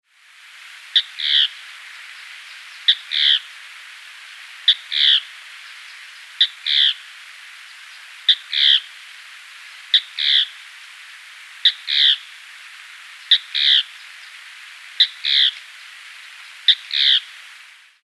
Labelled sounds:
White-browed Tapaculo (Scytalopus superciliaris)
- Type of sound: song
- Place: Tafi del Valle, Tucuman, Argentina
- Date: 2005-10-13